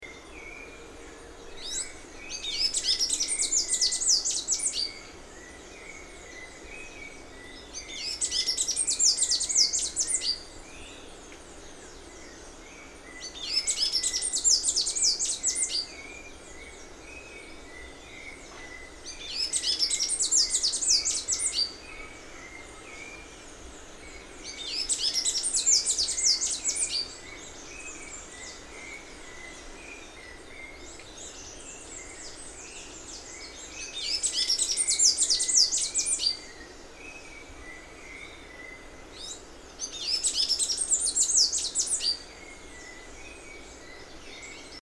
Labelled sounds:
Palm Tanager (Thraupis palmarum)
- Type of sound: song
- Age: adult
- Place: Saracá Taquera National Forest, State of Pará, Brazil
- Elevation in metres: 170
- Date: 2020-10-16 08:30